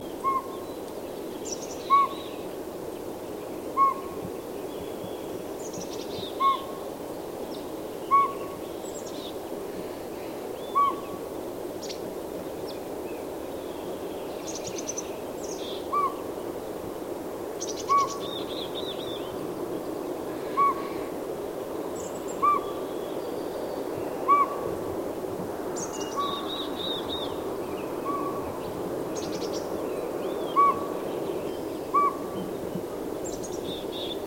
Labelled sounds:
Northern Pygmy Owl (Glaucidium californicum)
- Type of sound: call
- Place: Angeles Crest Highway mile 78.5, San Gabriel Mountains, Los Angeles County, California, United States
- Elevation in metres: 2200
- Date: 2015-05-23 10:49
- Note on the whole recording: Recorded at a distance of about 40 meters in a broad canyon with black oak, California white fir, Jeffrey pine, Sugar pine, and scattered montane chaparral. This is on the north side of the San Gabriel Mountains. Conditions were somewhat windy, sunny, with an ambient temperature of about 12 C. There are also scattered calls by a chipmunk on the recording. Equipment: Olympus LS-10, Sennheiser ME62 microphone, and a Telinga 22 inch dish. Modifications to the file: cropped slightly at the end